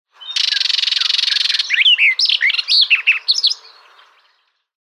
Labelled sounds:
Barred Warbler (Curruca nisoria)
- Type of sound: song
- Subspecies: nisoria
- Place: Gmina Wschowa (near Wschowa), wschowski, Lubuskie, Poland
- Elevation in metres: 100
- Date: 2021-05-23 21:00